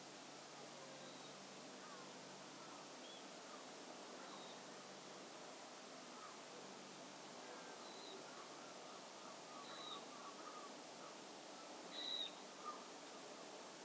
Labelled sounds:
Dunlin (Calidris alpina)
- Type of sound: call, flight call, nocturnal flight call
- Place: Knott End-on-Sea, Fylde, Lancashire, England, United Kingdom
- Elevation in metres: 0
- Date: 2019-05-23 03:39